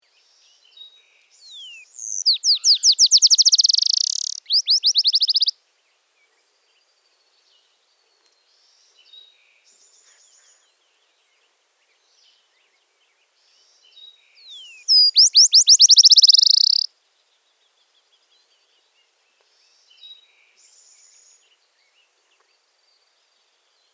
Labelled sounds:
Black-chinned Sparrow (Spizella atrogularis)
- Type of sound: song
- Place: Laguna Meadows Trail, Big Bend National Park, Brewster Co., Texas, United States
- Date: 2009-05-18 06:50